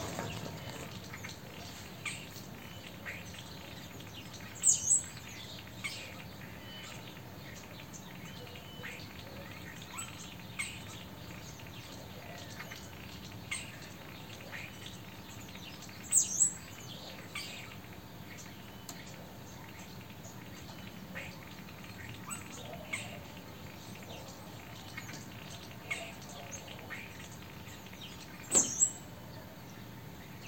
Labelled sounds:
Spotless Starling (Sturnus unicolor)
- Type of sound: song
- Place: Soto del Real - Reserva de la biosfera Cuencas altas de los ríos Manzanares, Lozoya y Guadarrama, Spain
- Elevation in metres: 950
- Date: 2020-02-11 17:38